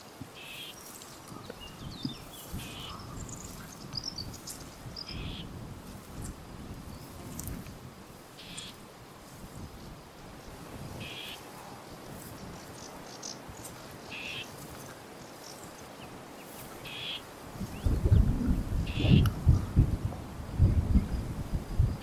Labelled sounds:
Common Whitethroat (Curruca communis)
- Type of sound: call
- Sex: male
- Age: adult
- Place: Bouligneux, Ain, Auvergne-Rhône-Alpes, France
- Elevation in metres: 280
- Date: 2021-05-08 12:30